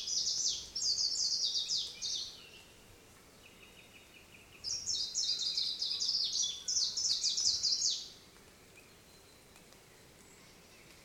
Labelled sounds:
Greenish Warbler (Phylloscopus trochiloides)
- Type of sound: song